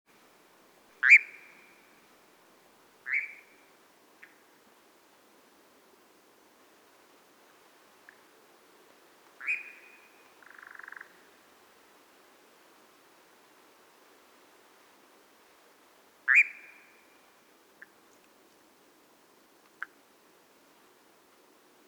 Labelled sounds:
European Nightjar (Caprimulgus europaeus)
- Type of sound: call
- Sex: male
- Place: Yremossen, Hjo, Västergötland, Sweden
- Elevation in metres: 220
- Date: 2014-05-17 22:23